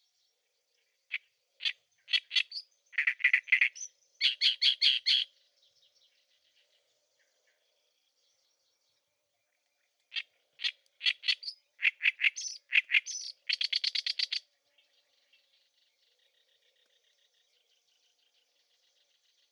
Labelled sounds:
Oriental Reed Warbler (Acrocephalus orientalis)
- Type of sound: song